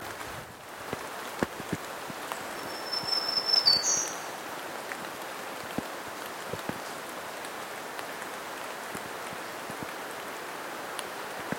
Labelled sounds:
Black-throated Green Warbler (Setophaga virens)
- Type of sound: song
- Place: Algonquin Highlands, Haliburton County, Ontario, Canada
- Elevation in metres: 380
- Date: 2016-05-14 03:00